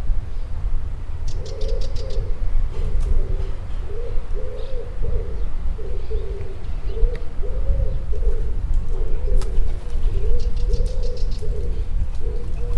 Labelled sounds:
Sardinian Warbler (Curruca melanocephala)